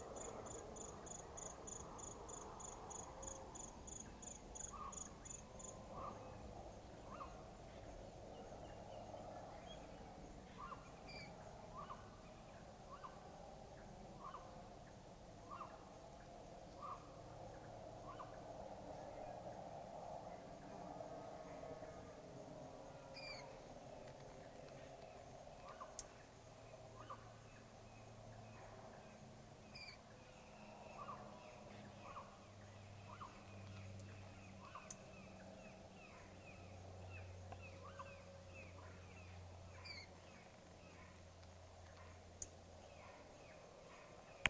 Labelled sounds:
Honduran Emerald (Amazilia luciae)
- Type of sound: song
- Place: Agua Caliente, San Juan, Olancho, Honduras
- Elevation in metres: 246
- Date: 2010-09-05